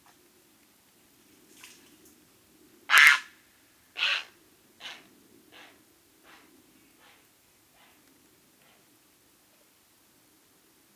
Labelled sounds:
Grey Heron (Ardea cinerea)
- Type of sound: flight call, nocturnal flight call
- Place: Parc de Saint-Cloud (near Saint-Cloud), Hauts-de-Seine, Île-de-France, France
- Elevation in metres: 130
- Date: 2019-08-10 00:00